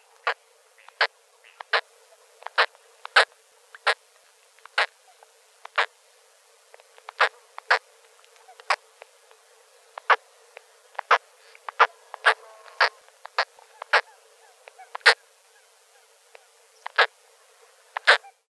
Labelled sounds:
Maguari Stork (Ciconia maguari)
- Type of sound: call